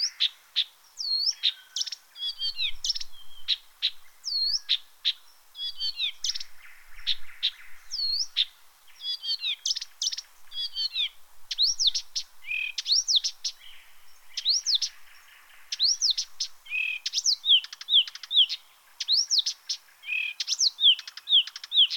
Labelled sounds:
Blyth's Reed Warbler (Acrocephalus dumetorum)